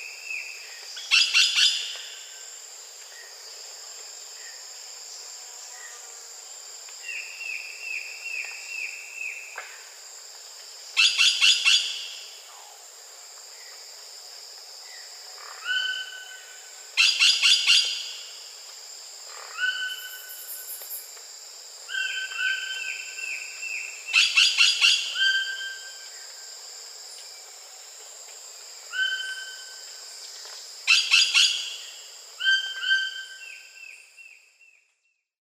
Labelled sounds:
Dusky Parrot (Pionus fuscus)
- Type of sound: call